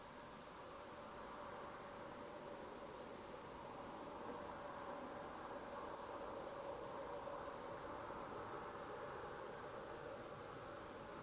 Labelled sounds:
Song Thrush (Turdus philomelos)
- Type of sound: flight call
- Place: North Norfolk District (near Holt), Norfolk, England, United Kingdom
- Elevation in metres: 60
- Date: 2017-10-09 01:30